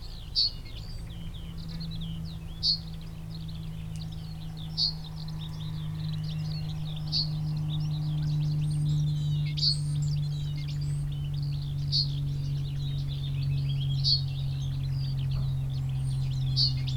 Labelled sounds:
Willow Warbler (Phylloscopus trochilus)
- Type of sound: song